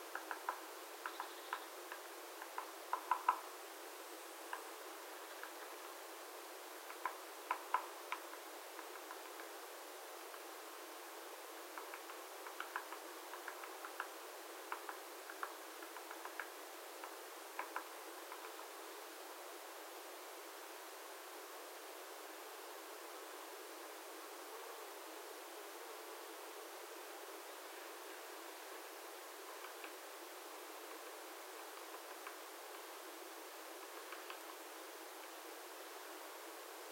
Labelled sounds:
Great Spotted Woodpecker (Dendrocopos major)
- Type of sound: drumming